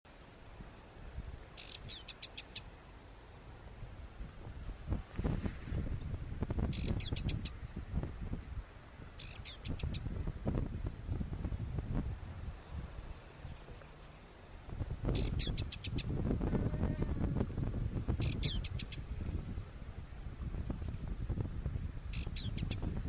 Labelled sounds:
Sardinian Warbler (Curruca melanocephala)
- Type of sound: call
- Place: Ponta da Piedade (near Lagos), Lagos, Faro, Portugal
- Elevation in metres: 20
- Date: 2017-08-21 18:12